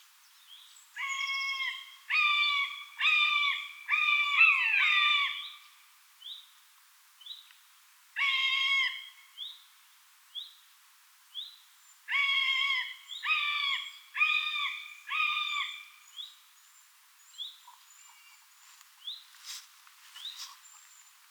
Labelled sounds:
Common Buzzard (Buteo buteo)
- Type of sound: flight call